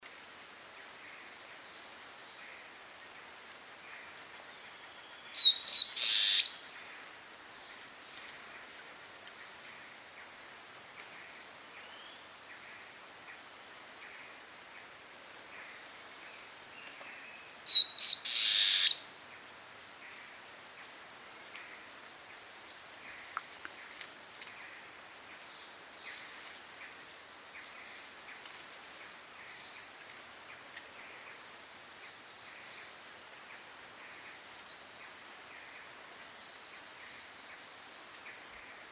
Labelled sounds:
Ochre-rumped Antbird (Drymophila ochropyga)
- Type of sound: song
- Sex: male
- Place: Itatiaia National Park. Três Picos trail, Brazil
- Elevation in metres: 2300
- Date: 1998-06-27 07:50
- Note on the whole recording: Montane forest. In this recording four songs have a double initial note and one has a single. They appear to be by the same bird, presumably a male